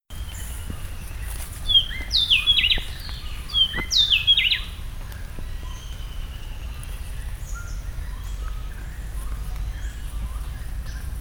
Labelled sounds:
Rufous-breasted Wren (Pheugopedius rutilus)
- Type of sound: song
- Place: Old Gamboa Road, Panama Province, Panama
- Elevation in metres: 90
- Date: 2017-11-08 06:10
- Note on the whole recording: Several single songs and then two beautiful series of songs at 0:39 and 1:29